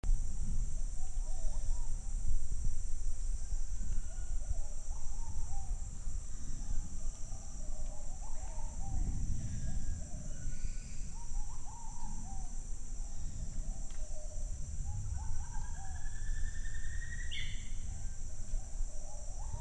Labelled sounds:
Greyish Mourner (Rhytipterna simplex)
- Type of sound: song
- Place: Presidente Figueiredo, Amazonas, Brazil
- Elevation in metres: 40
- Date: 2010-09-30 08:30